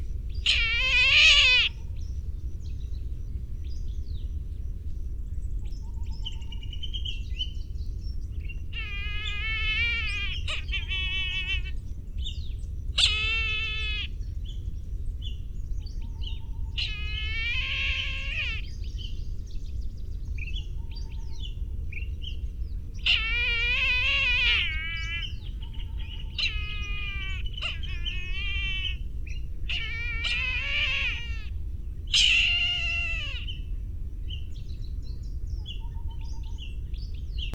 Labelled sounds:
Brahminy Kite (Haliastur indus)
- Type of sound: flight call